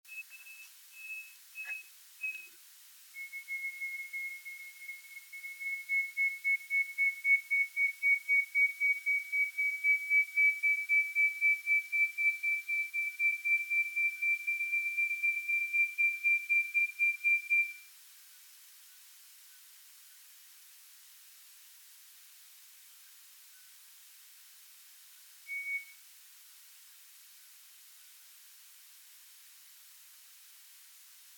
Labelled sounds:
Southern Nightingale-Wren (Microcerculus marginatus)
- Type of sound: song
- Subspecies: marginatus
- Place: Chalalán Lodge, Parque Nacional Madidi, La Paz, Bolivia
- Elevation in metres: 360
- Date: 2023-10-31 08:55